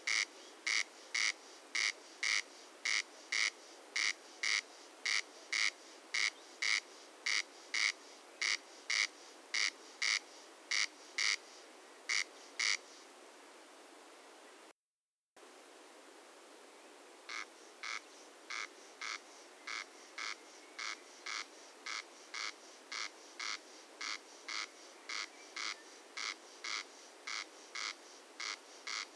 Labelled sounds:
Corn Crake (Crex crex)
- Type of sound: song